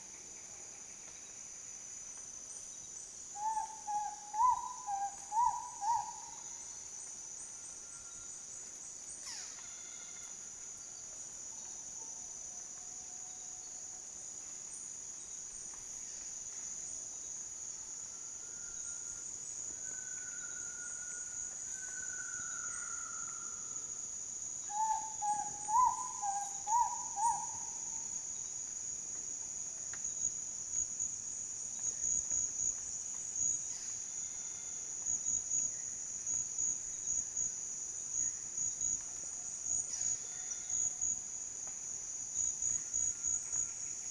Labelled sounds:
Spotted Antpitta (Hylopezus macularius)
- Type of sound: song
- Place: Km30, Piste de la Crique Dardanelles, Mana, French Guiana
- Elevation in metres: 78
- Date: 2012-12-15 06:48
- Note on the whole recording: Distance to mic. 6m (first two phrases, last after flight to more distant perch). Perched 3m above ground. After playback of (and same bird as) XC122493